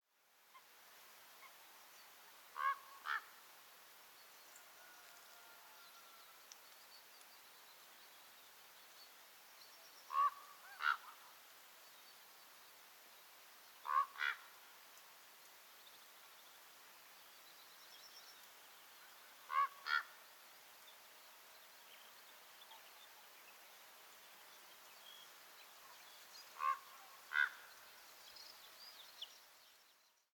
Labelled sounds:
Northern Raven (Corvus corax)
- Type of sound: call
- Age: adult
- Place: Skåraviken, Nyköping Municipality, Södermanlands län, Sweden
- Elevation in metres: 20
- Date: 2022-06-07
- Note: grabado en un bosquete en zona abierta cerca de una gran laguna